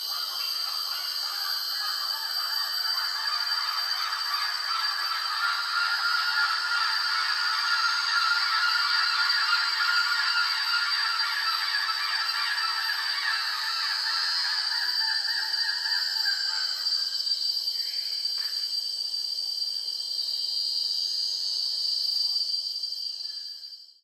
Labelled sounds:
Bushy-crested Hornbill (Anorrhinus galeritus)
- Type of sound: call
- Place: Panti Bird Sanctuary, Johor, Malaysia
- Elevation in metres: 10
- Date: 2024-04-29 09:30